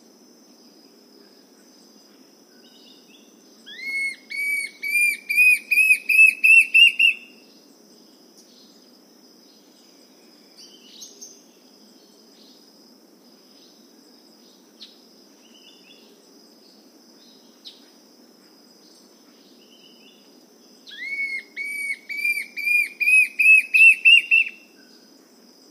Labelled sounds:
Tufted Antshrike (Mackenziaena severa)
- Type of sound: song